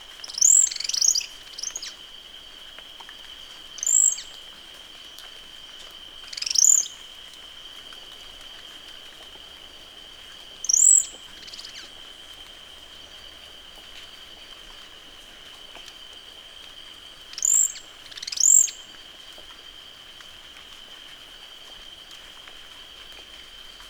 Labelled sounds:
White-bibbed Manakin (Corapipo leucorrhoa)
- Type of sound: lekking